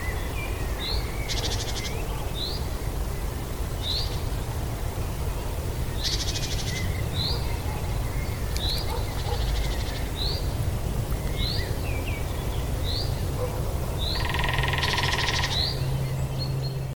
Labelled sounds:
Lesser Spotted Woodpecker (Dryobates minor)
- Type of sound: drumming